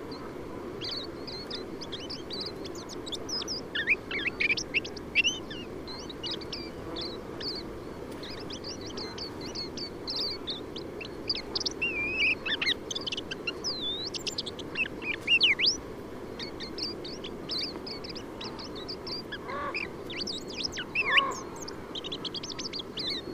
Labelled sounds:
Silvereye (Zosterops lateralis)
- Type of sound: subsong